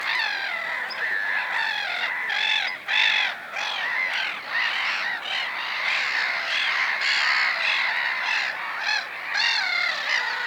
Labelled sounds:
Gull at